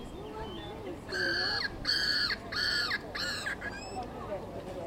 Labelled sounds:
Silver Gull (Chroicocephalus novaehollandiae)
- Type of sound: alarm call
- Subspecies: novaehollandiae
- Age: adult
- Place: Cairns North, Cairns Regional, Queensland, Australia
- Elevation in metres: 0
- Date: 2021-02-02 14:30
- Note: Calling out on the mudflats near Muddies